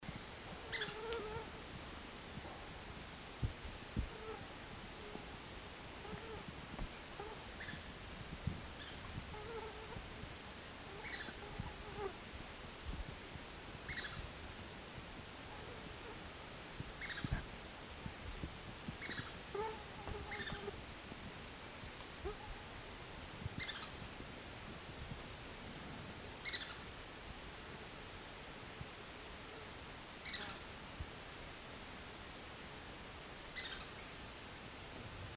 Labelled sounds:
Stub-tailed Spadebill (Platyrinchus cancrominus)
- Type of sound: call
- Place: Rio Bravo Research Area, Orange Walk Dist., Belize
- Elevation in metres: 100
- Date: 1994-02-16
- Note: Natural calls from single bird